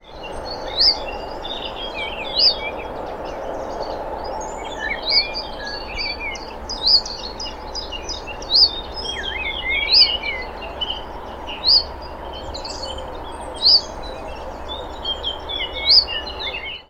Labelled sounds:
Common Reed Bunting (Emberiza schoeniclus)
- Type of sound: call
- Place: Arrondissement de Saint-Brieuc (near Guerlédan), Côtes-d'Armor, Brittany, France
- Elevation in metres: 120
- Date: 2022-04-19 09:30